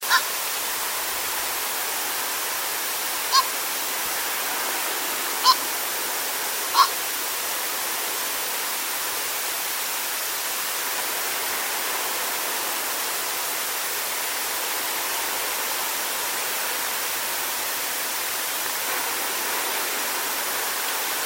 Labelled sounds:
Black-crowned Night Heron (Nycticorax nycticorax)
- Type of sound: flight call
- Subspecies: hoactli
- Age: juvenile
- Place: Parker River National Wildlife Refuge, Plum Island, Essex County, Massachusetts, United States
- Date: 2015-08-15 19:30
- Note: Third juvenile seen and heard; we'd been looking at it for a while before it took flight